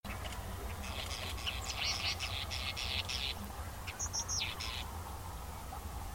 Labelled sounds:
Southern Black Tit (Melaniparus niger)
- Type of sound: song
- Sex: female, male
- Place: Grahamstown, Western District, Eastern Cape, South Africa
- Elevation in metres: 420
- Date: 2016-05-10 16:30
- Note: A pair of Southern Black Tits seen calling from the top of a low thorn tree